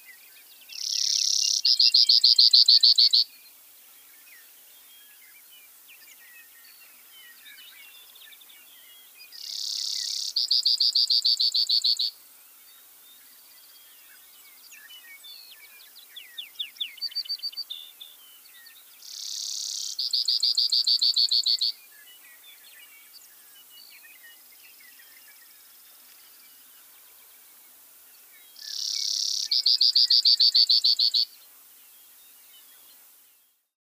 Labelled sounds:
Brewer's Sparrow (Spizella breweri)
- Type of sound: song